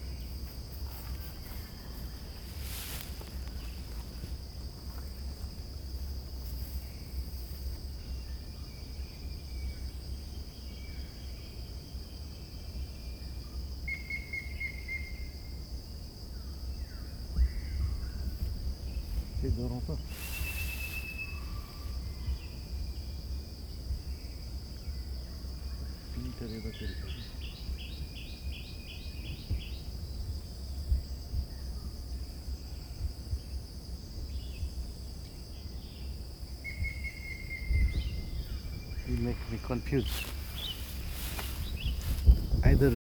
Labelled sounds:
Grey-headed Woodpecker (Picus canus)